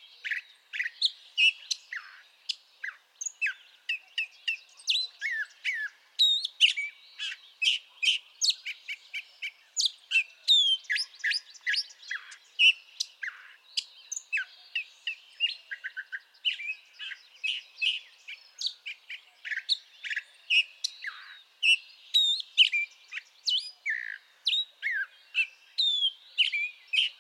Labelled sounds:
Ocellated Thrasher (Toxostoma ocellatum)
- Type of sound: song